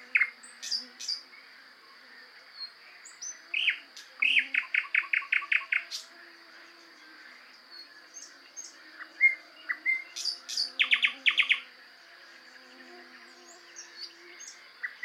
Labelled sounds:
Thrush Nightingale (Luscinia luscinia)
- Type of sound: song